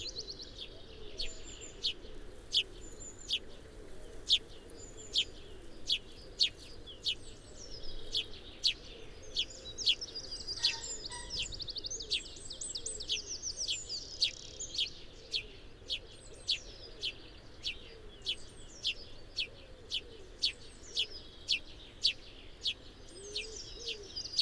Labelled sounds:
Eurasian Tree Sparrow (Passer montanus)
- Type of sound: call
- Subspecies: montanus
- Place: Ryedale District, (near Helperthorpe) North Yorkshire, England, United Kingdom
- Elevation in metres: 80
- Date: 2022-04-24 05:36